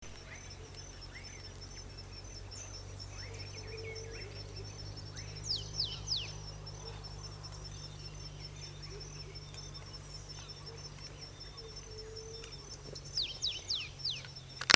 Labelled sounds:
Prevost's Ground Sparrow (Melozone biarcuata)
- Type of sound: song
- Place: EcoFinca Luna del Puente, Santa Cruz de Yojoa, Cortés, Honduras
- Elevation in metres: 650
- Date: 2016-08-07 06:30